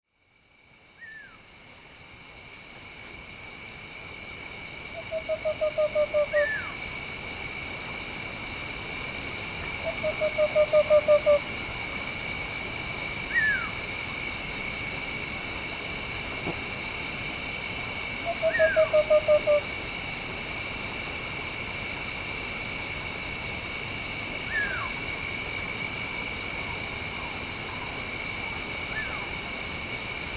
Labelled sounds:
Whiskered Screech Owl (Megascops trichopsis)
- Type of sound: call, song
- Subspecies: aspersus
- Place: Green Valley, Santa Cruz County, Arizona, United States
- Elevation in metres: 1700
- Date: 2017-10-17 19:00
- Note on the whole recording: This recording is perhaps unique in that 4 separate vocalization types of this species are heard within the same 3-minute span. The bird starts with its normal "hooting" call, which consists of from 6 to 8 quick hoots, interspersed by periods of silence. At 0:59, it then makes its call that some described as a "bark," but to me its sounds more like a quick, explosive sigh. This is a single call interspersed by periods of silence. Then, at 1:54, there is a combination of the explosive sigh call with a slightly different type of hooting. Finally, at 2:14, the bird breaks into its famous "morse code" call. There is a mystery bird in the background of this recording, which was made with an Audio-Technica MS stereo microphone, The habitat of the recording was an oak/sycamore woodland on a stream, in one of the "sky islands" of southeastern Arizona. The voice at the end of the recording is that of Dusan Brinkuizen, who spotted the bird and who was photographing it shortly before this recording was made